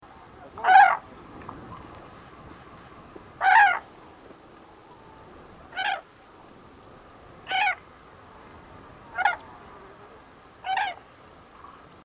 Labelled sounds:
Common Crane (Grus grus)
- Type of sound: flight call
- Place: Jemma Plateau, Oromia, Ethiopia
- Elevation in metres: 2700
- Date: 2015-12-07